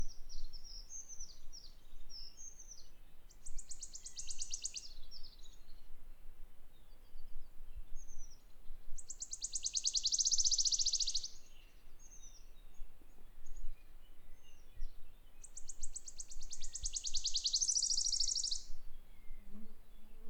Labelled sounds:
Wood Warbler (Phylloscopus sibilatrix)
- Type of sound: song
- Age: adult
- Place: Dubrava, Brescki rajon, Brest Region, Belarus
- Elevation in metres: 160
- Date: 2021-05-13 07:25